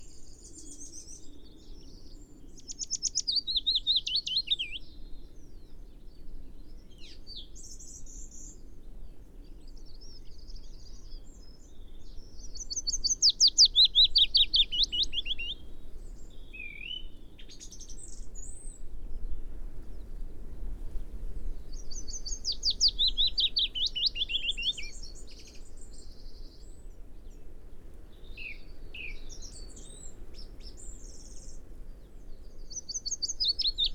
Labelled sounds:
Willow Warbler (Phylloscopus trochilus)
- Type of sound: song
- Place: Ryedale District (near West Lutton), North Yorkshire, England, United Kingdom
- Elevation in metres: 100
- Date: 2017-04-28 08:47